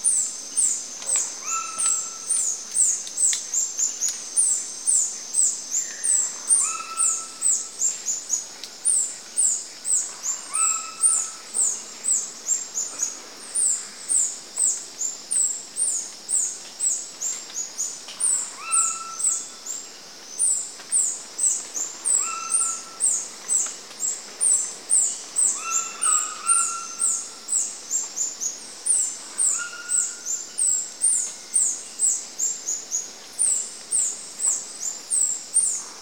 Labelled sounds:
Reddish Hermit (Phaethornis ruber)
- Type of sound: song